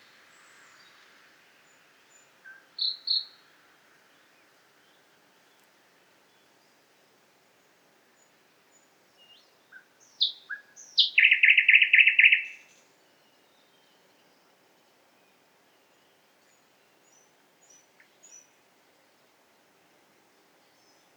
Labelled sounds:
Thrush Nightingale (Luscinia luscinia)
- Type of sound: song